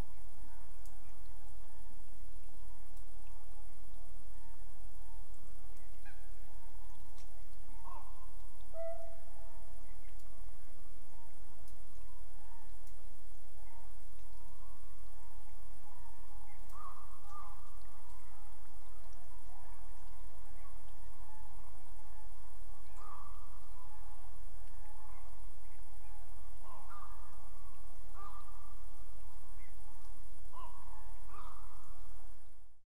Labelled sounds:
Eurasian Bittern (Botaurus stellaris)